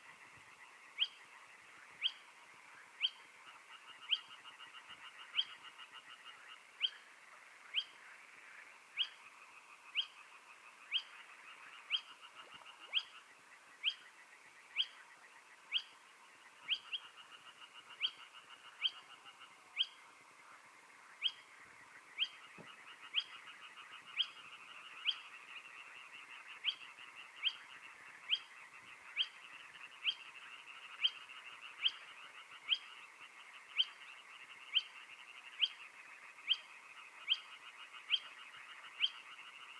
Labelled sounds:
Spotted Crake (Porzana porzana)
- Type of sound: song